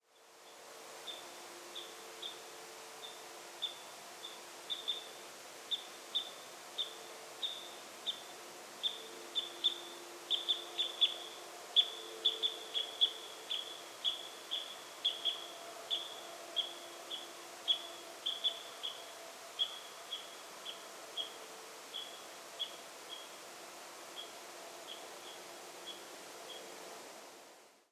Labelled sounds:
Parrot Crossbill (Loxia pytyopsittacus)
- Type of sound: flight call
- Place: Bullmark, Umeå Municipality, Västerbotten County, Sweden
- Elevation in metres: 70
- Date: 2022-11-18 09:00